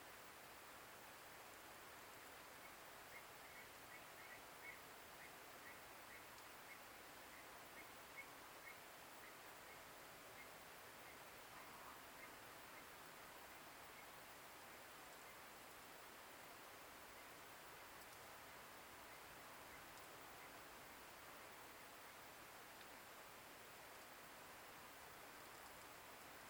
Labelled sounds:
Pied Avocet (Recurvirostra avosetta)
- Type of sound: nocturnal flight call